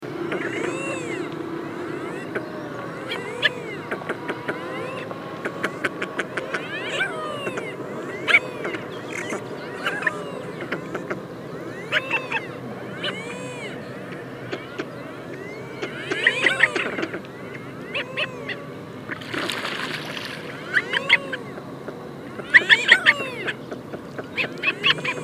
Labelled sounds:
Common Pochard (Aythya ferina)
- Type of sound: song and calls of males and females
- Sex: female, male
- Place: Nadrybie Lake after landslides in the mine called Baltic, Poland
- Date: 2012-04-28 19:30
- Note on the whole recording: song and calls of males displaying to the females